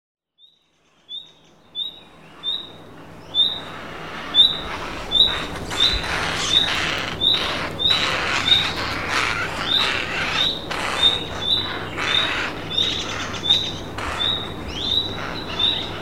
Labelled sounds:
Eurasian Jay (Garrulus glandarius)
- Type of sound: call
- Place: Mannheim, Karlsruhe, Baden-Württemberg, Germany
- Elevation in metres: 90
- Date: 2015-06-14 06:50